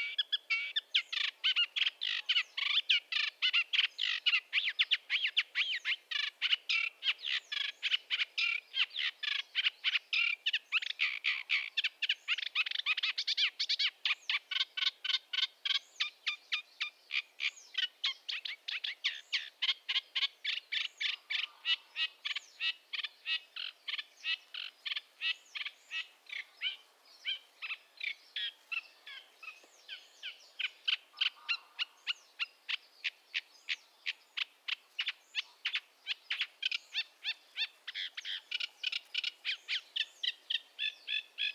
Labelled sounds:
Eurasian Reed Warbler (Acrocephalus scirpaceus)
- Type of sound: song